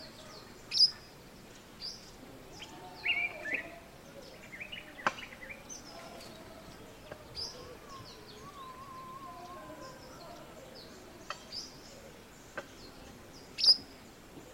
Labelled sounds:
Cape Wagtail (Motacilla capensis)
- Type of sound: call
- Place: Karongi, Western Province, Rwanda
- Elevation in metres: 1500
- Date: 2018-01-22 09:00